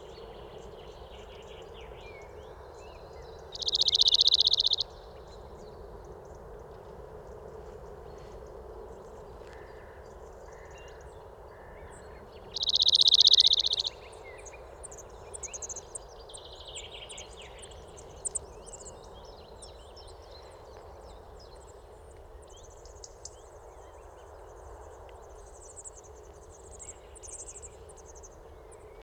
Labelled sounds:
Cirl Bunting (Emberiza cirlus)